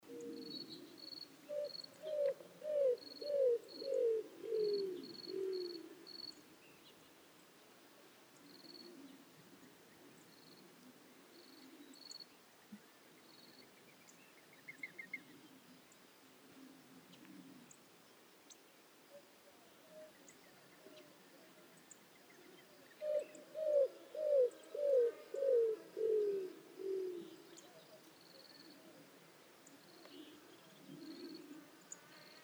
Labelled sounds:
Greater Roadrunner (Geococcyx californianus)
- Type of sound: song
- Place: San Simon Cienega, Cochise County, Arizona, United States
- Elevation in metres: 1100
- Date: 2015-05-05 07:46
- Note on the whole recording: singing from inside a clump of salt cedars, about 4m up based on how it flew down/out at the end